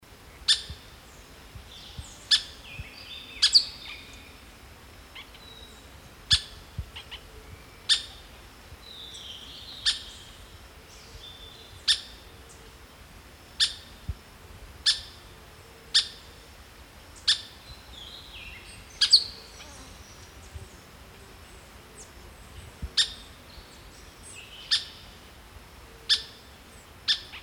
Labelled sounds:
Streaked Flycatcher (Myiodynastes maculatus)
- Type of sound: call
- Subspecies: nobilis
- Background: Turdus flavipes (song), Geotrygon linearis (song)
- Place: Magdalena: San Lorenzo ridge, Sierra Nevada de Santa Marta, Colombia
- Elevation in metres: 1650
- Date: 2007-02-15 09:40
- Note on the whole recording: Clearing in humid forest. Krabbe (2008) cut 2. Tape reference: B 12-20, -29